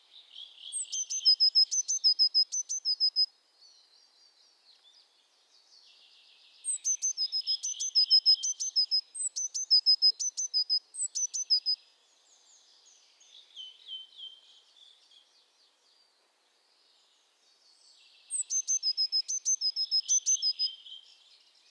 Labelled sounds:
Eurasian Blue Tit (Cyanistes caeruleus)
- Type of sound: song
- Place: Krondiket, Falun, Sweden
- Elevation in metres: 180
- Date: 2017-05-21 04:41
- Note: Song from the top of a tree in the forest